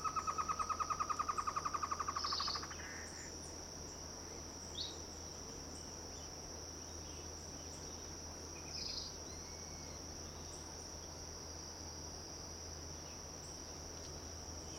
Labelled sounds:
Great Antshrike (Taraba major)
- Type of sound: song